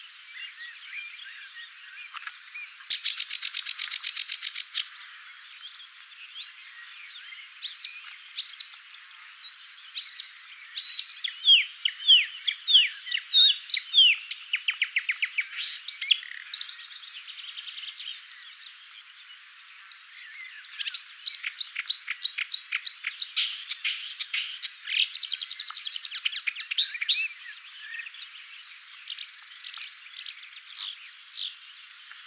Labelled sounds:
Marsh Warbler (Acrocephalus palustris)
- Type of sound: song